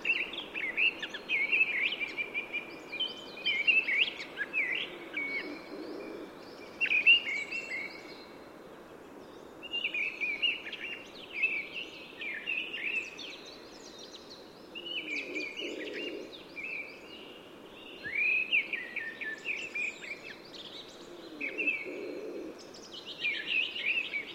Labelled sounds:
Mistle Thrush (Turdus viscivorus)
- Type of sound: song